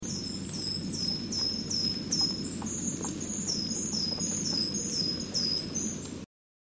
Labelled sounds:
Short-toed Treecreeper (Certhia brachydactyla)
- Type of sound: call
- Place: Saint-Pierre-la-Palud, Rhône, Auvergne-Rhône-Alpes, France
- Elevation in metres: 750
- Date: 2018-10-26 08:30